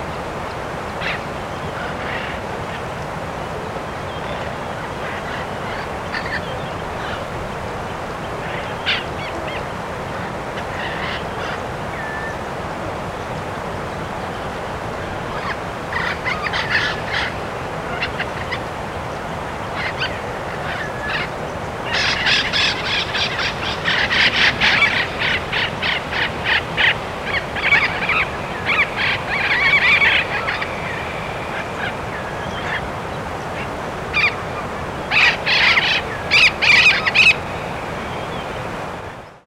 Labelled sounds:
Yellow-eared Parrot (Ognorhynchus icterotis)
- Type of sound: call